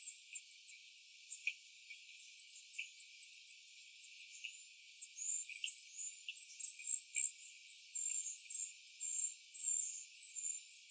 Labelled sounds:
Goldcrest (Regulus regulus)
- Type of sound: call